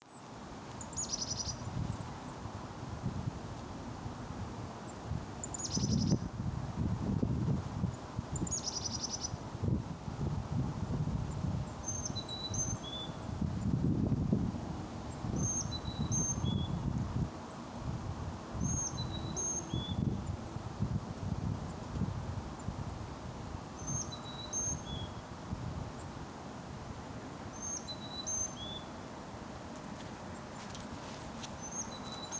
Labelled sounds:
Carolina Chickadee (Poecile carolinensis)
- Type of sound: call, song
- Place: Washington, District of Columbia, District of Columbia, United States
- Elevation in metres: 0
- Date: 2015-01-01 07:33